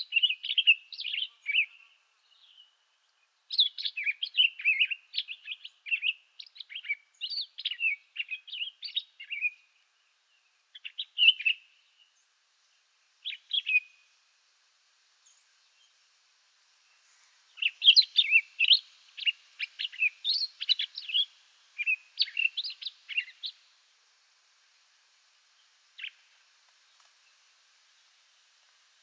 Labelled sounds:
Townsend's Solitaire (Myadestes townsendi)